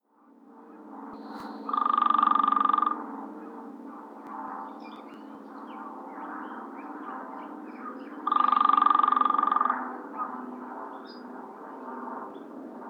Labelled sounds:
Downy Woodpecker (Dryobates pubescens)
- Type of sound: drumming
- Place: Atascadero, de Anza Trail, San Luis Obispo County, California, United States
- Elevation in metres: 260
- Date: 2020-06-01 18:34